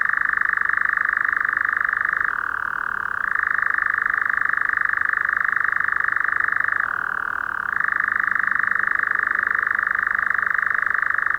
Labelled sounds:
European Nightjar (Caprimulgus europaeus)